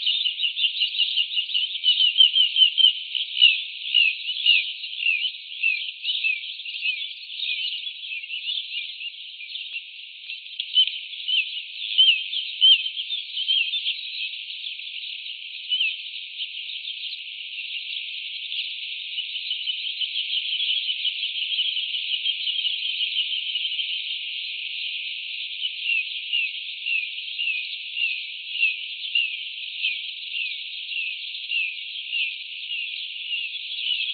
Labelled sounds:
Little Ringed Plover (Charadrius dubius)